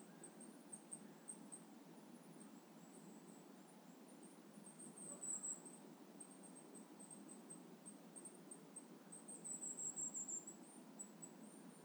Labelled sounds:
Goldcrest (Regulus regulus)
- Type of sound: call